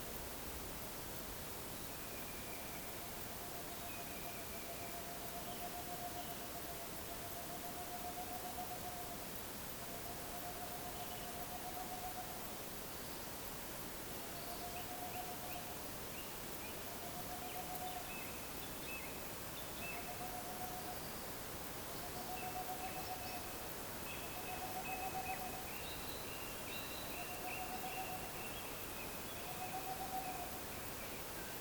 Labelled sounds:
Boreal Owl (Aegolius funereus)
- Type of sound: song
- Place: Nanchez, Jura, Bourgogne-Franche-Comté, France
- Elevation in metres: 1000
- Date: 2021-03-26 23:00